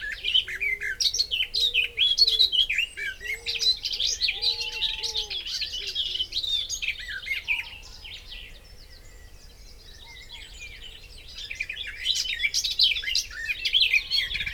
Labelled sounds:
Garden Warbler (Sylvia borin)
- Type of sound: song